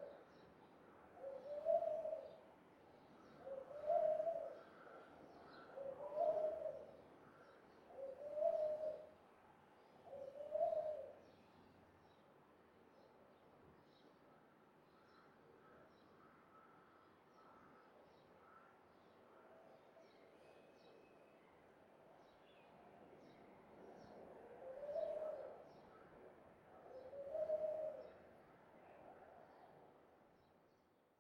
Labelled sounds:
Laughing Dove (Spilopelia senegalensis)
- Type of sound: song